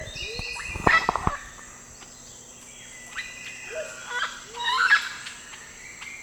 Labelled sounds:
Red-lored Amazon (Amazona autumnalis)
- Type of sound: song
- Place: Pipeline Road, Panama
- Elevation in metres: 70
- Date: 2013-04-05 07:00